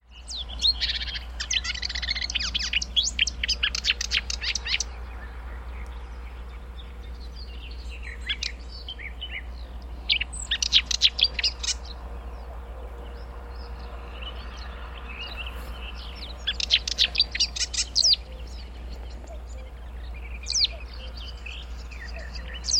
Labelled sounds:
Marsh Warbler (Acrocephalus palustris)
- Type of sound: song
- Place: Berlin, Berlin, Germany
- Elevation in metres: 70
- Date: 2015-06-01 00:00